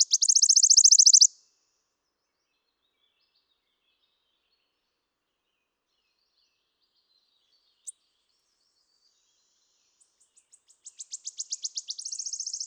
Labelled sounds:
Wood Warbler (Phylloscopus sibilatrix)
- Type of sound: song